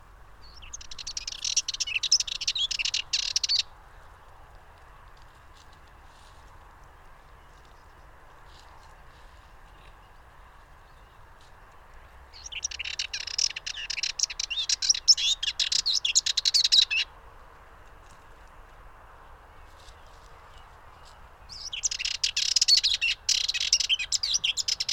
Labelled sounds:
Sardinian Warbler (Curruca melanocephala)
- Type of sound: song